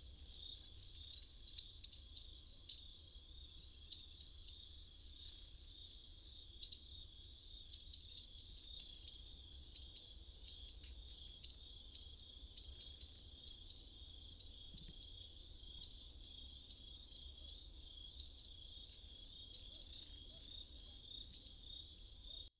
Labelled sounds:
American Bushtit (Psaltriparus minimus)
- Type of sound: call